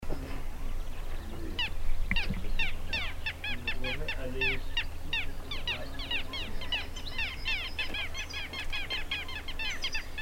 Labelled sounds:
Little Gull (Hydrocoloeus minutus)
- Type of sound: call
- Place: Tähtvere Parish, Tartu maakond, Estonia
- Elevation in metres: 30
- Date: 2016-05-07 08:00